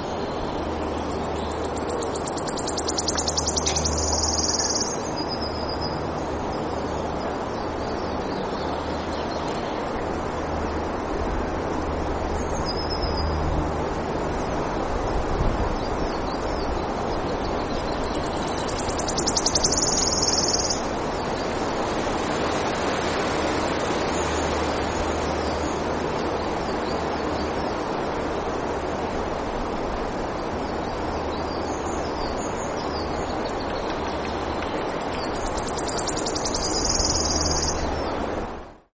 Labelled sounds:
Wood Warbler (Phylloscopus sibilatrix)
- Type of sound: song